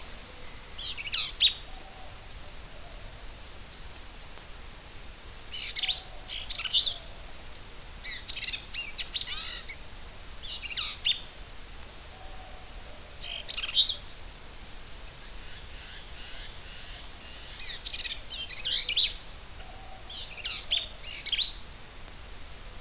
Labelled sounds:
Dwarf Vireo (Vireo nelsoni)
- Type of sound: song
- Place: Teotitlan, Oaxaca, Mexico
- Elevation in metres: 1500
- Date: 2001-03-20 07:30
- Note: ID certainty 100%. (Archiv. tape 124 side B track 35 seq. C)